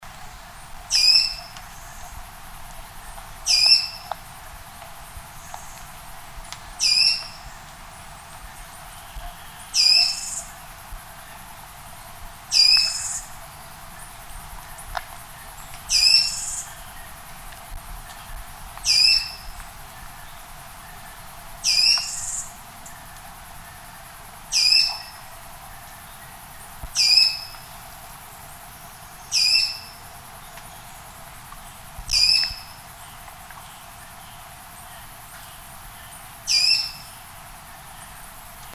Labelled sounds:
Brown-banded Antpitta (Grallaria milleri)
- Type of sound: call
- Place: R. N. Rio Blanco, Caldas, Colombia
- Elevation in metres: 2650
- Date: 2007-05-28 17:30